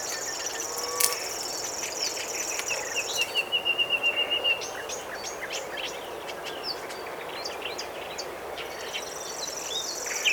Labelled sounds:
Common Grasshopper Warbler (Locustella naevia)
- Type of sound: song